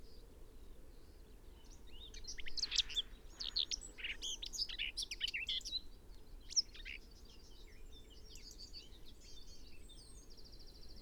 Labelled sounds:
Common Whitethroat (Curruca communis)
- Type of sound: call, song
- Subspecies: communis
- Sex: male
- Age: adult
- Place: Ryedale District (near West Lutton), North Yorkshire, England, United Kingdom
- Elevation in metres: 100
- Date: 2022-05-21 08:39
- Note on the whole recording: Whitethroat song ... call ... not edited ... background noise